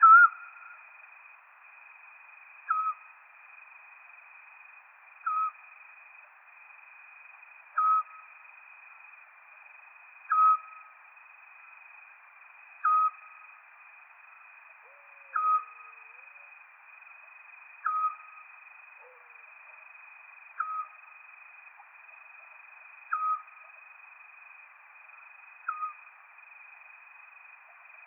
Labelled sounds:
Eurasian Scops Owl (Otus scops)
- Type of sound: song